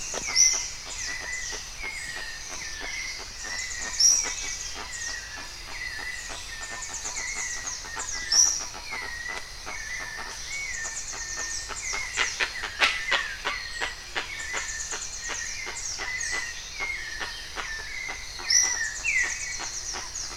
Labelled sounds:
Rusty-margined Guan (Penelope superciliaris)
- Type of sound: call